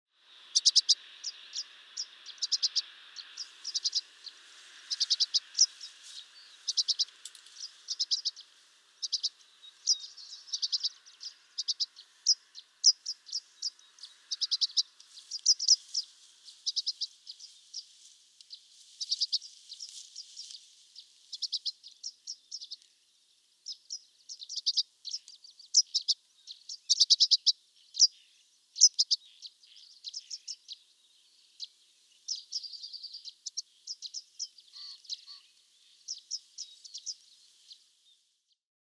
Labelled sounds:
Himalayan Beautiful Rosefinch (Carpodacus pulcherrimus)